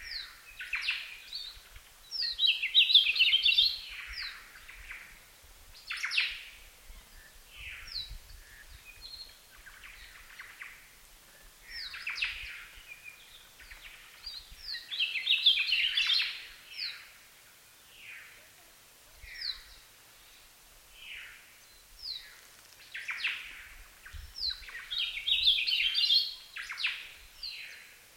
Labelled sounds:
Hawaii Akepa (Loxops coccineus)